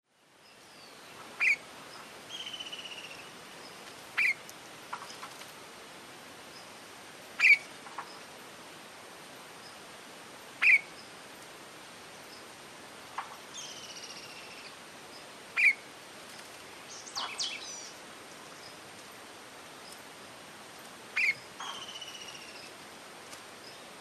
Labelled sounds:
White-edged Oriole (Icterus graceannae)
- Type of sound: song
- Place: Reserva Natural La Ceiba (Zapotillo - Loja) La Manga, Ecuador
- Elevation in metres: 550
- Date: 2015-04-20 10:30